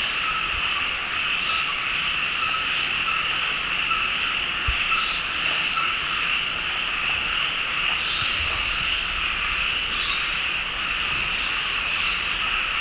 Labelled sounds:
Collared Scops Owl (Otus lettia)